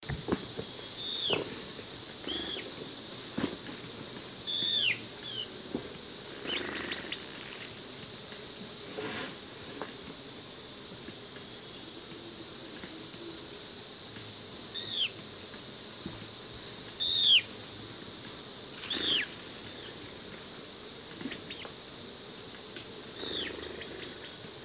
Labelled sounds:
Palawan Striped Babbler (Zosterornis hypogrammicus)
- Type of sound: call
- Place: Narra, Palawan, Mount Victoria, Philippines
- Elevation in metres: 1345
- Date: 2016-05-13 05:30